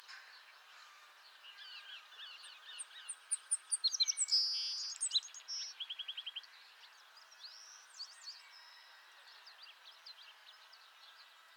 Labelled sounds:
Savannah Sparrow (Passerculus sandwichensis)
- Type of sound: song
- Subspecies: brunnescens
- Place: Iztapalapa (near Ciudad de México), Ciudad de México, Mexico
- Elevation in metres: 2200
- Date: 2022-05-13 08:14
- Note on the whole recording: wildtronics mono amplified TAscam dr05